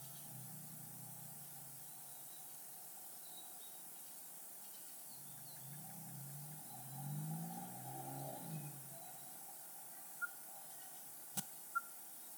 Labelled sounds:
Common Blackbird (Turdus merula)
- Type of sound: call